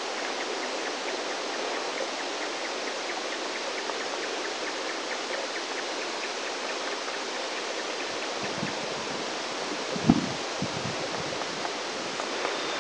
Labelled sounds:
Marsh Tapaculo (Scytalopus iraiensis)
- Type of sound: song